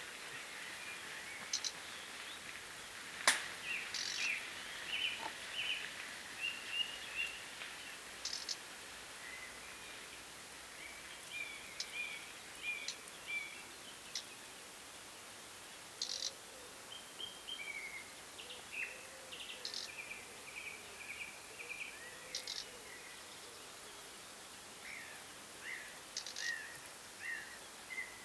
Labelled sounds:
Marsh Warbler (Acrocephalus palustris)